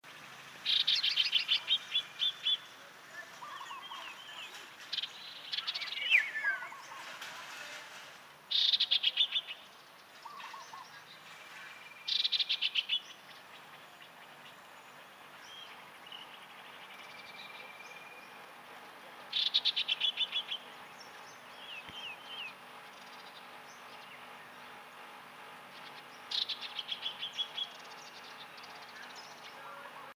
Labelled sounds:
Common Iora (Aegithina tiphia)
- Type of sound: call
- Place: ตำบล บางม่วง, อำเภอ ตะกั่วป่า, พังงา, Thailand
- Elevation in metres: 10
- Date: 2019-02-26 08:21
- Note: One of two excited birds. Male shows much white on back. Display? Alarm call?